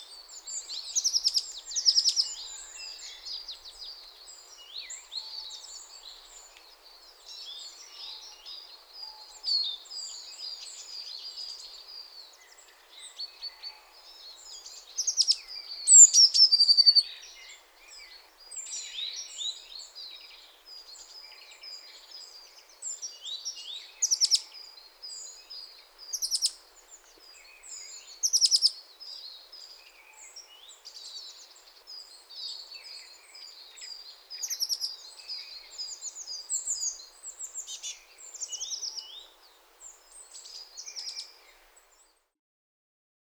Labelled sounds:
Eurasian Blue Tit (Cyanistes caeruleus)